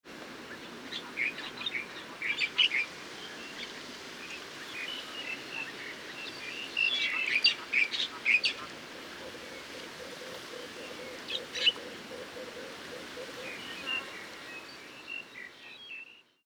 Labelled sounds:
Vinous-breasted Starling (Acridotheres burmannicus)
- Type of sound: song
- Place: Tmat Boey, Preah Vihear Province, Cambodia
- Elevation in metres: 70
- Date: 2012-12-27 15:07